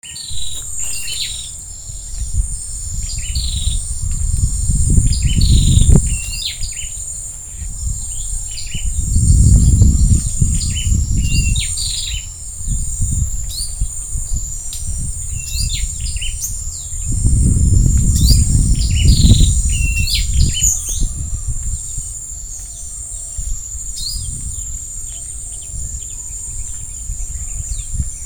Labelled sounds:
Ashy Tailorbird (Orthotomus ruficeps)
- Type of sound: call, song
- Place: Peninsular Malaysia (near Banting), Selangor, Malaysia
- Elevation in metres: 0
- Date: 2020-10-10 08:30
- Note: In mangrove trees